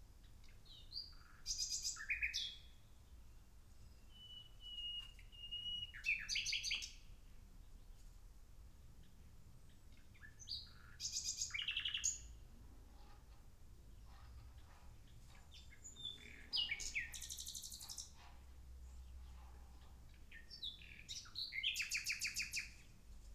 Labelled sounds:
Common Nightingale (Luscinia megarhynchos)